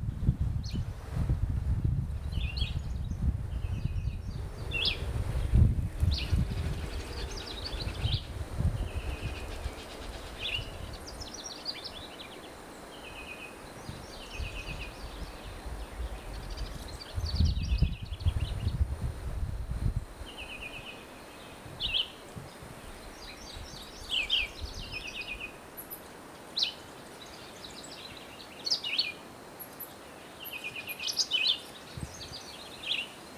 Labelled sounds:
Red-eyed Vireo (Vireo olivaceus)
- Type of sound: song